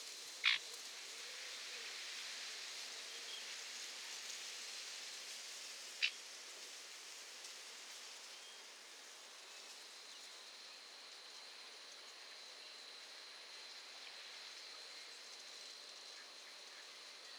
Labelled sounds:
Eurasian Reed Warbler (Acrocephalus scirpaceus)
- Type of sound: "trett" call, call
- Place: Gif-sur-Yvette, Essonne, Île-de-France, France
- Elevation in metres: 70
- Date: 2020-06-25 21:30